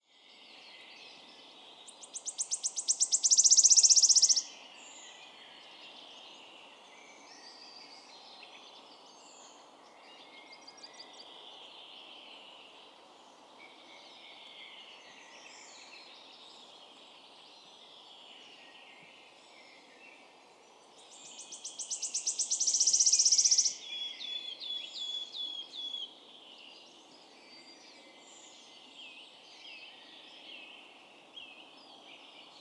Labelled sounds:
Wood Warbler (Phylloscopus sibilatrix)
- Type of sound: call, song
- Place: Stora Tuvan, Umeå, Västerbottens län, Sweden
- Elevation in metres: 0
- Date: 2017-05-18 06:00